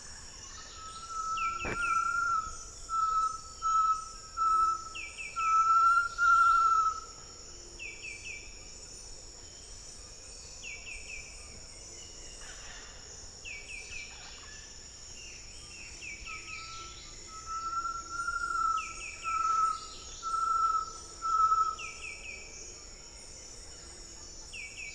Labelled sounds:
Great Tinamou (Tinamus major)
- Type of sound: song
- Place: Pipeline Road, Soberania National Park, Panama
- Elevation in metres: 70
- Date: 2017-04-07 06:04